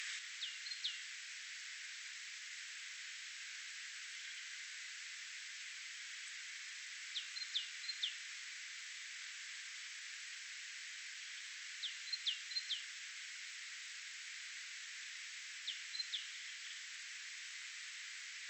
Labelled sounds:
Great Tit (Parus major)
- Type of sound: call
- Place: Siebentischwald, Augsburg, Bavarian Swabia, Bavaria(katta 1), Germany
- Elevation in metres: 500
- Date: 2016-02-12 14:00